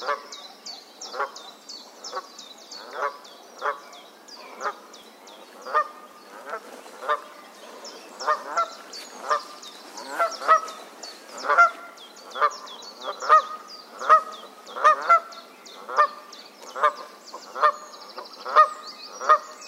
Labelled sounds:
Canada Goose (Branta canadensis)
- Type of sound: call